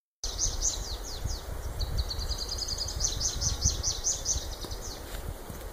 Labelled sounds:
Rufous-capped Warbler (Basileuterus rufifrons)
- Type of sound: song
- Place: Hunter Canyon, Cochise County, Arizona, United States
- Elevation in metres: 1900
- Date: 2015-08-25 13:30